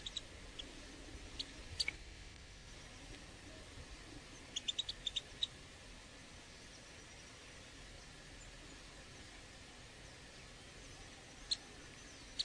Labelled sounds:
White-bellied Tyrannulet (Serpophaga munda)